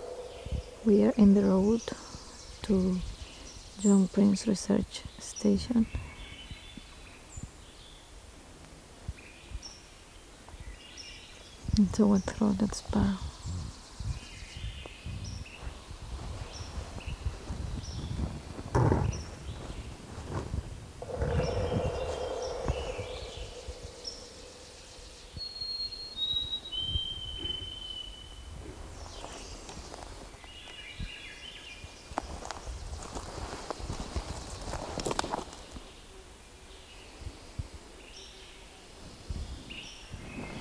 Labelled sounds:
White-throated Sparrow (Zonotrichia albicollis)